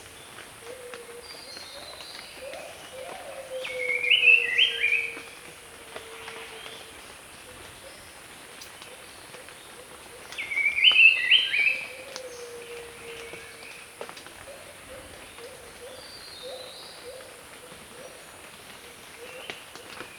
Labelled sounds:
Brown-cheeked Fulvetta (Alcippe poioicephala)
- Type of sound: song